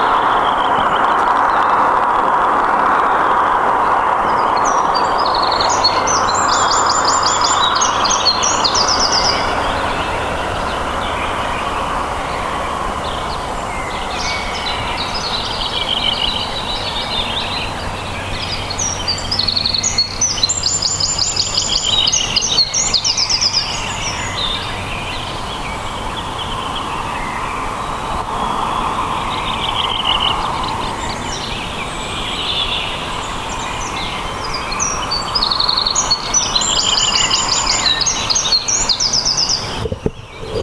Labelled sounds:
Eurasian Wren (Troglodytes troglodytes)
- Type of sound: song